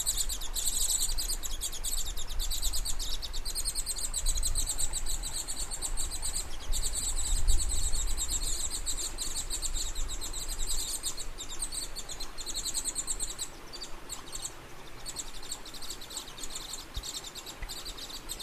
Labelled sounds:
African Silverbill (Euodice cantans)